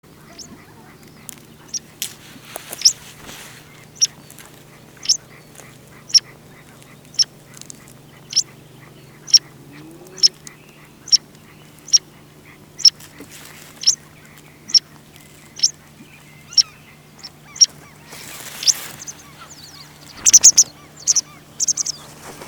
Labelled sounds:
White Wagtail (Motacilla alba)
- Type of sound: call
- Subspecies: alba
- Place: Vorotynskiy rayon, Nizhegorodskaya oblast', Russian Federation
- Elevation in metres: 60
- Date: 2015-06-24 15:00